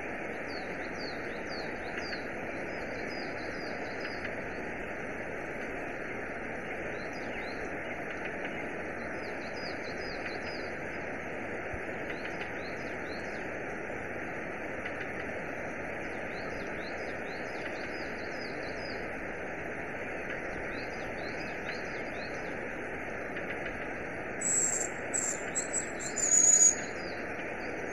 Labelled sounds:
Hazel Grouse (Tetrastes bonasia)
- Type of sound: song